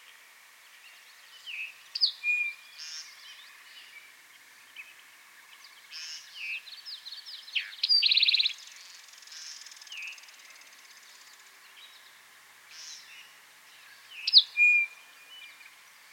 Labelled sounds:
Eastern Towhee (Pipilo erythrophthalmus)